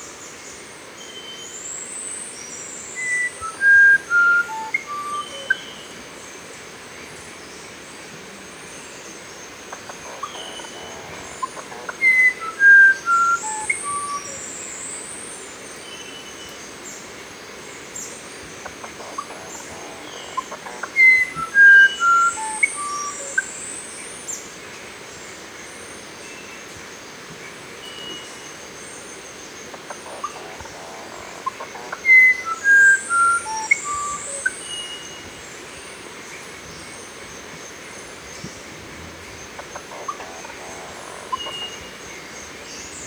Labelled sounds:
Musician Wren (Cyphorhinus arada)
- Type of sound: song
- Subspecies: salvini
- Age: adult
- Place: Waqanki Lodge, Peru
- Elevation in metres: 1000
- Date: 2022-11-13 08:00